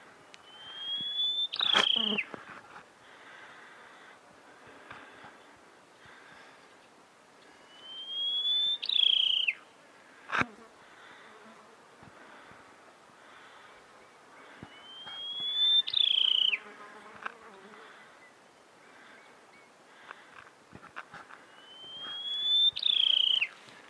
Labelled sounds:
African Rock Pipit (Anthus crenatus)
- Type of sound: song
- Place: Bellevue, Reddersburg, Free State, South Africa
- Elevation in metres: 1400
- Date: 2016-05-02 10:30